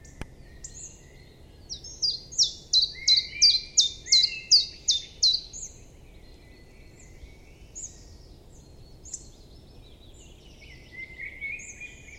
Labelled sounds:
Common Chiffchaff (Phylloscopus collybita)
- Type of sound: song